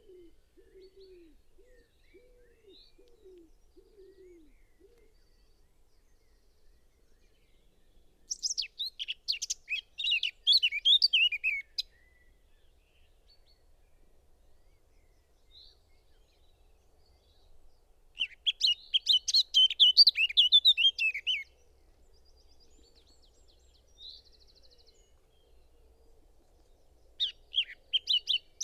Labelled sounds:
Eurasian Blackcap (Sylvia atricapilla)
- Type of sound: song